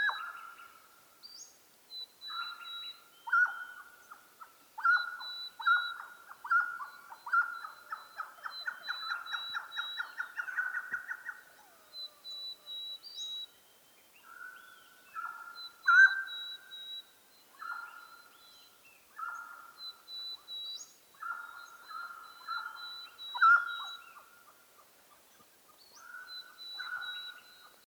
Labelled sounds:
Mountain Quail (Oreortyx pictus)